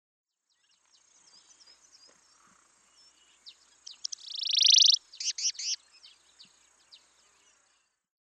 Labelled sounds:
Wailing Cisticola (Cisticola lais)
- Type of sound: song
- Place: Sani Pass road, Kwazulu-Natal, South Africa
- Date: 2014-10-28 08:00